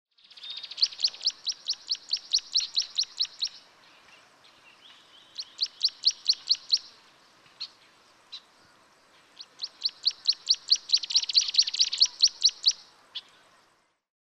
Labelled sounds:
Tawny-flanked Prinia (Prinia subflava)
- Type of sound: song
- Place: Chiengi area, Luapula province, Zambia
- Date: 2016-09-19 17:00